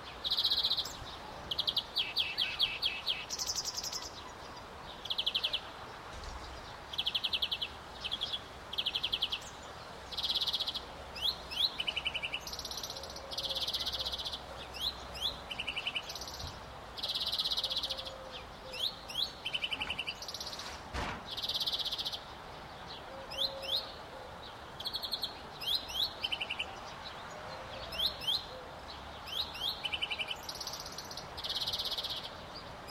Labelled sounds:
European Greenfinch (Chloris chloris)
- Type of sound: song